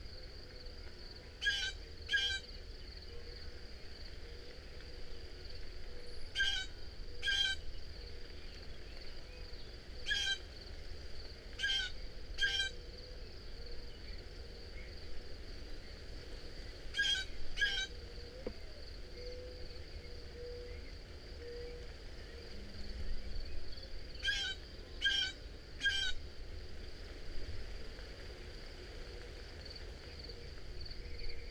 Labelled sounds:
Blue Jay (Cyanocitta cristata)
- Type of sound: call